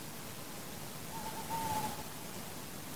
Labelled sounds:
Tawny Owl (Strix aluco)
- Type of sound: song
- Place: Massena (near Villeneuve-d'Ascq), Nord, Hauts-de-France, France
- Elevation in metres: 30
- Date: 2021-11-22 01:52